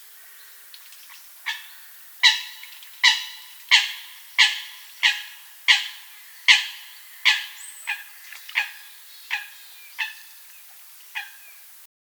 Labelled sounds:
Eurasian Coot (Fulica atra)
- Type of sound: call
- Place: Landsberg am Lech (near Thaining), Oberbayern, Bayern, Germany
- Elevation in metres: 650
- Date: 2021-09-10 9:18